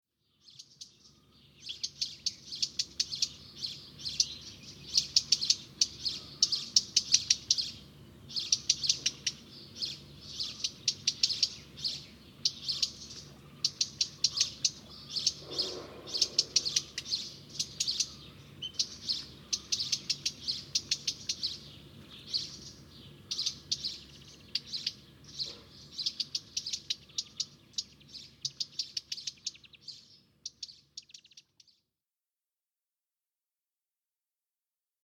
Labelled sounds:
Common Redstart (Phoenicurus phoenicurus)
- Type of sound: alarm call
- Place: Vehmaa, Vakka-Suomi, Finland
- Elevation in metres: 30
- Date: 2007-07-03 06:00